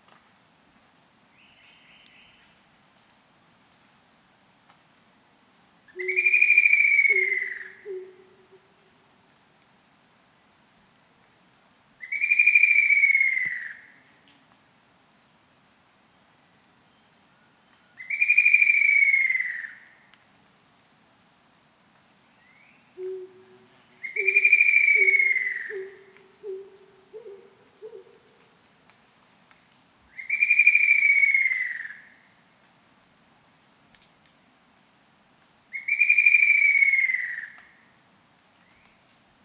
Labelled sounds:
Yellow-billed Kingfisher (Syma torotoro)
- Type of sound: song